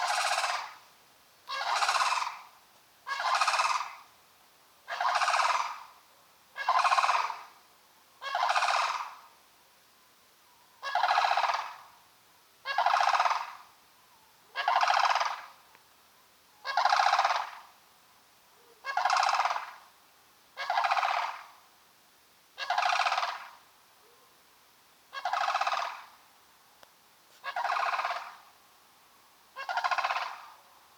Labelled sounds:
Sandhill Crane (Antigone canadensis)
- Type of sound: call